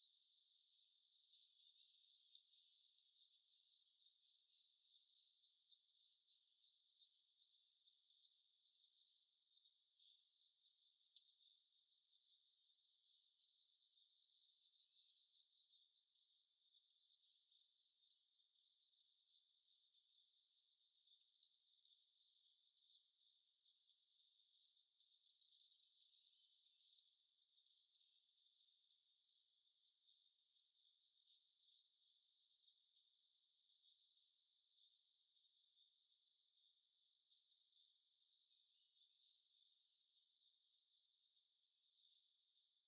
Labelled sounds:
Black Redstart (Phoenicurus ochruros)
- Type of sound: begging call